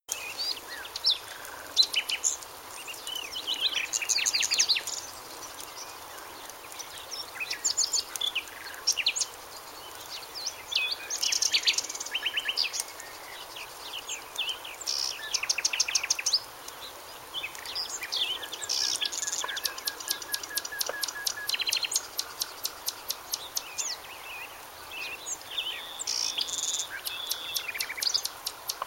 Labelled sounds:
Common Nightingale (Luscinia megarhynchos)
- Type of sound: call, song
- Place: La Teste-de-Buch, Gironde, Aquitaine, France
- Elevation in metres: 0
- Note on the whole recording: Nombreux mâles chanteurs